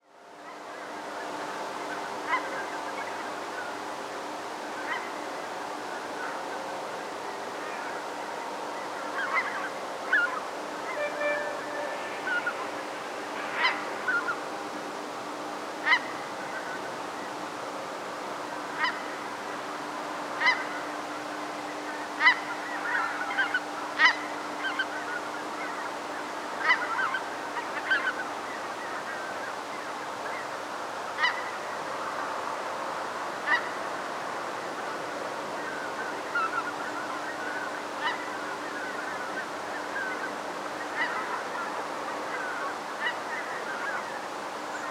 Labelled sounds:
Greater White-fronted Goose (Anser albifrons)
- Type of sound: nocturnal flight call
- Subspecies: albifrons
- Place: Tartu, Tartu City, Tartu maakond, Estonia
- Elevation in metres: 70
- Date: 2022-10-02 23:00